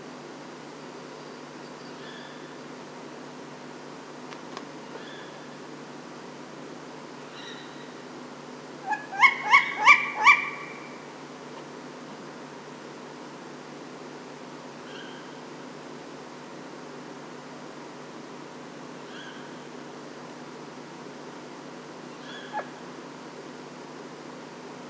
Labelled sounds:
Tawny Owl (Strix aluco)